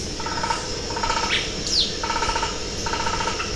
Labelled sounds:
Rufous-breasted Piculet (Picumnus rufiventris)
- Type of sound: drumming
- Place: Rio San Isidro, Santa Cruz, BO, Bolivia
- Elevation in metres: 250
- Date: 2006-07-30 08:00
- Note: track T892. Habitat: riverine Guadua bamboo. Perch height: 2m. Distance to observer: 5m. Id-ed by: Voice+Sight. Sex of main vocalizer: M. Number vocalizing: 1